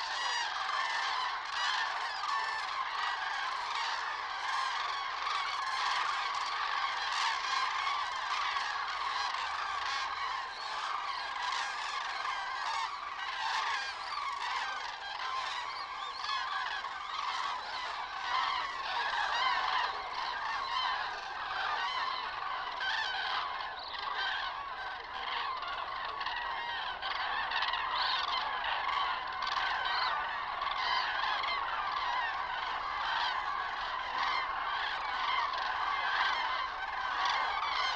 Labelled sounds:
Common Crane (Grus grus)